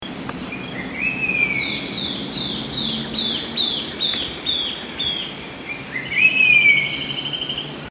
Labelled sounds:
Dusky-capped Woodcreeper (Lepidocolaptes fuscicapillus)
- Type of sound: song
- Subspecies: layardi
- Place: Parauapebas, Para, Brazil
- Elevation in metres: 440
- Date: 2020-10-10 06:30